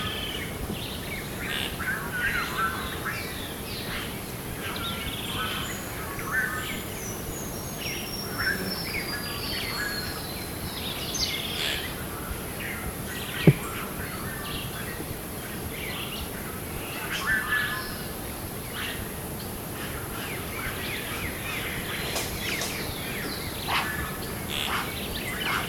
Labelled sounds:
Black-tailed Tityra (Tityra cayana)
- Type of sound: call
- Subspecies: braziliensis
- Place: PP Urugua-i, Misiones, Argentina
- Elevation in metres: 320
- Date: 2018-11-29 15:30